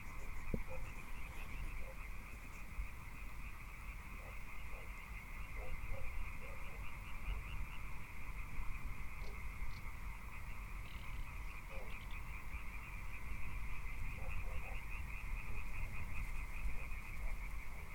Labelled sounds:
Baillon's Crake (Zapornia pusilla)
- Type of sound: song